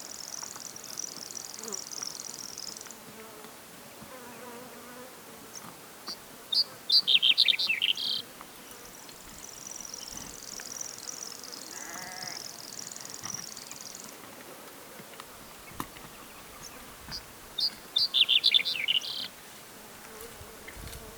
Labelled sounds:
Red-headed Bunting (Emberiza bruniceps)
- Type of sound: song